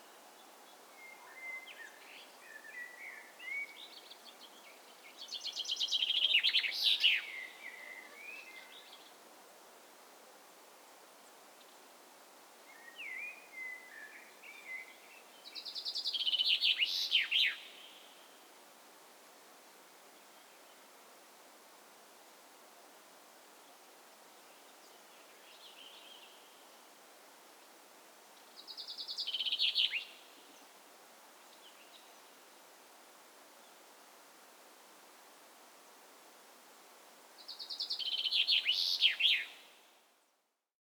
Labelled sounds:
Common Chaffinch (Fringilla coelebs)